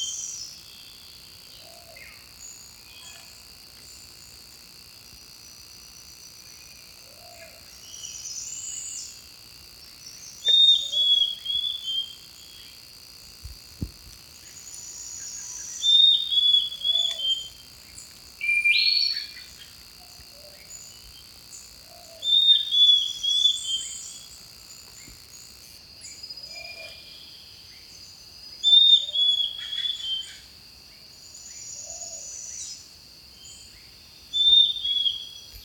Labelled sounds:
Cordillera Azul Antbird (Myrmoderus eowilsoni)
- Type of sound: song